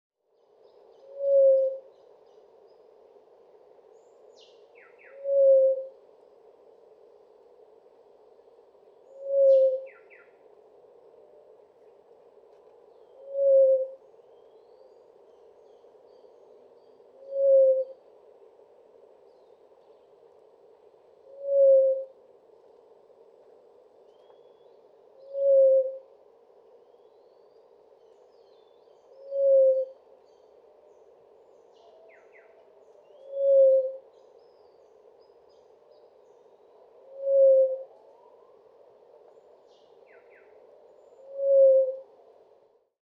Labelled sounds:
Grey-fronted Dove (Leptotila rufaxilla)